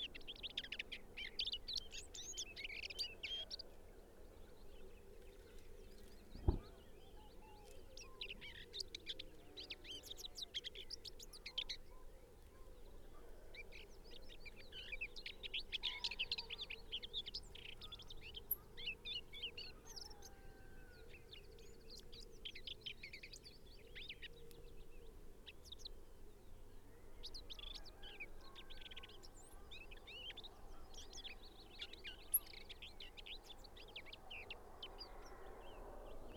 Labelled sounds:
Lesser Whitethroat (Curruca curruca)
- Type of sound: song